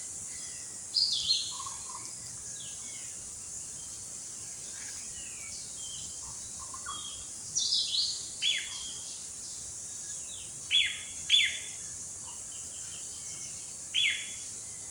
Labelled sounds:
Scarlet-rumped Cacique (Cacicus microrhynchus)
- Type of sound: song